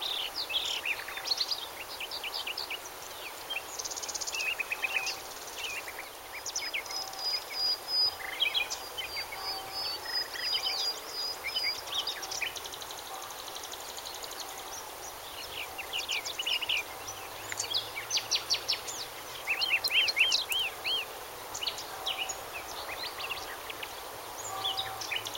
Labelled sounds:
Common Nightingale (Luscinia megarhynchos)